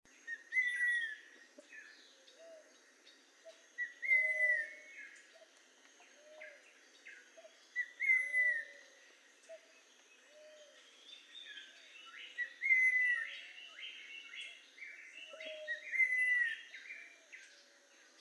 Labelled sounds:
Cinnamon Attila (Attila cinnamomeus)
- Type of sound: song
- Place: Panato - Awala - French Guiana, French Guiana
- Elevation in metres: 0
- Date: 2011-06-25 07:29